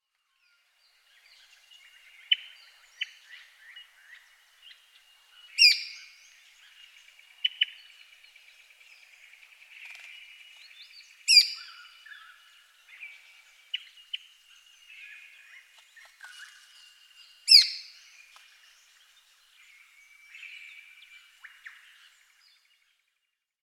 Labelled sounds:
Yellow-faced Honeyeater (Caligavis chrysops)
- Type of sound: call
- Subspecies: chrysops
- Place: Blue Mountains National Park South, New South Wales, Australia
- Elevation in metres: 600
- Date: 2015-05-17 08:30